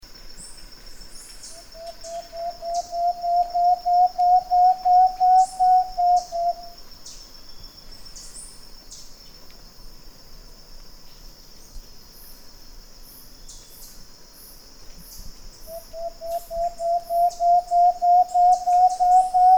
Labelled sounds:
Plain-backed Antpitta (Grallaria haplonota)
- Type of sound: song
- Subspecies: chaplinae
- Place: Wildsumaco, 5km NW Guagua Sumaco, Napo, Ecuador
- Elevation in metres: 1300
- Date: 2011-01-26 06:30